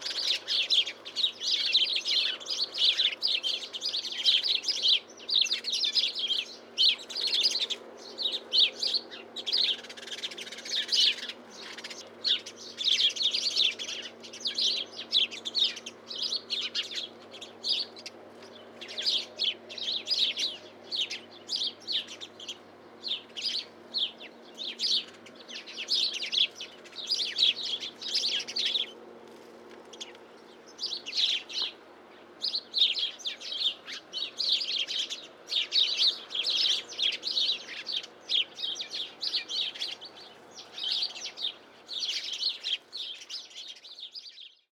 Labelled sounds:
House Sparrow (Passer domesticus)
- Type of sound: song